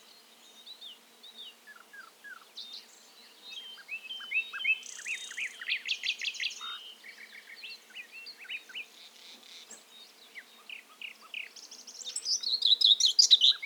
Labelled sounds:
Common Nightingale (Luscinia megarhynchos)
- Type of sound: song